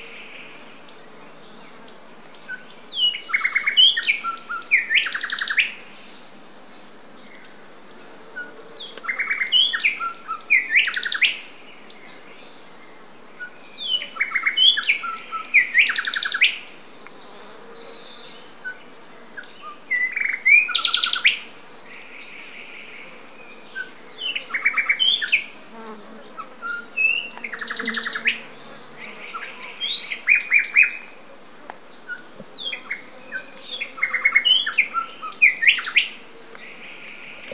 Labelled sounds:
Sinaloa Wren (Thryophilus sinaloa)
- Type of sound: song